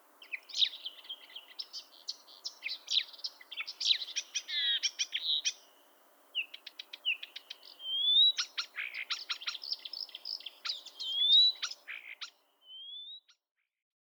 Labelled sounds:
Blyth's Reed Warbler (Acrocephalus dumetorum)
- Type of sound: song